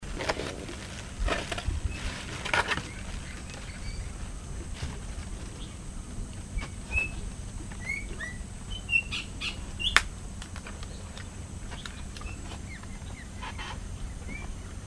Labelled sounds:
Yellow Oriole (Icterus nigrogularis)
- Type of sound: song
- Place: Municipio de Orocué, departamento de Casanare, Colombia
- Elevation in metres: 150
- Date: 2012-11-26 05:30